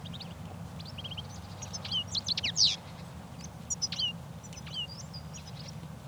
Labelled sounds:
European Goldfinch (Carduelis carduelis)
- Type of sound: flight call
- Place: Carolles, Manche, Normandie, France
- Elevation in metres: 40
- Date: 2021-11-09 09:00